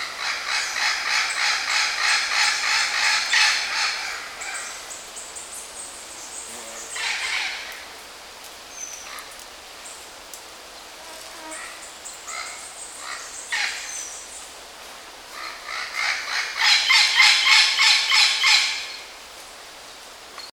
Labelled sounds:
Orange-winged Amazon (Amazona amazonica)
- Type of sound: canto